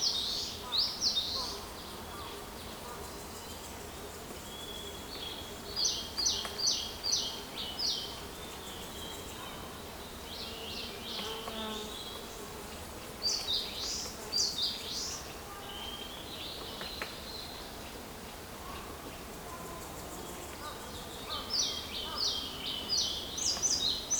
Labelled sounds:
Eastern Crowned Warbler (Phylloscopus coronatus)